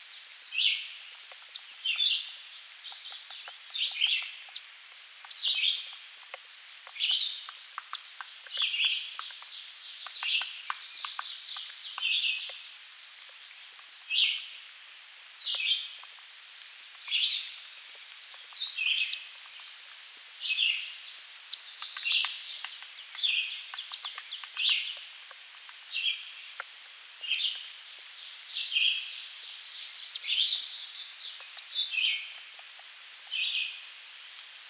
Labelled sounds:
American Redstart (Setophaga ruticilla)
- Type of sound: call